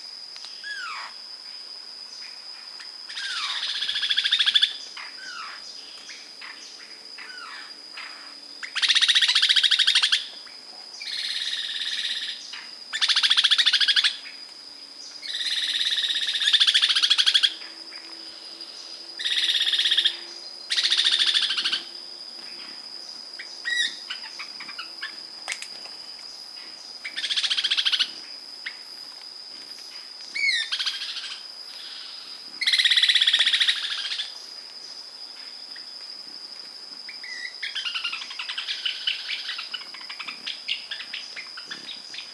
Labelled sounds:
Western Fire-eye (Pyriglena maura)
- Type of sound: song
- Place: WildSumaco Lodge, Hatun Sumaku, Cantón Archidona, Provincia de Napo, Ecuador
- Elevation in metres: 1700
- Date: 2019-11-05 00:00